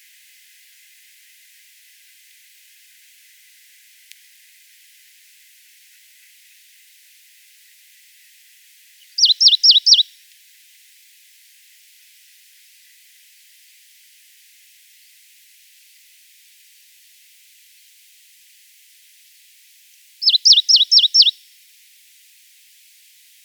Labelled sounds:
Dusky Warbler (Phylloscopus fuscatus)
- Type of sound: song